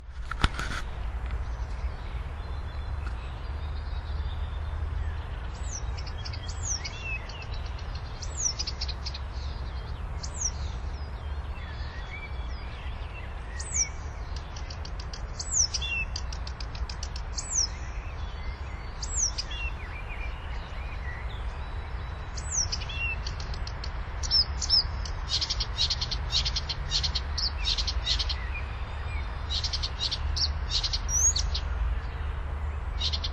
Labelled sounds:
Blyth's Reed Warbler (Acrocephalus dumetorum)
- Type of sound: song
- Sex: male
- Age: adult
- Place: Warszawa, Warszawa, Mazowieckie, Poland
- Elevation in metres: 80
- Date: 2020-06-04 06:39
- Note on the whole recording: most likely the same bird as XC564525; positioning of record not exact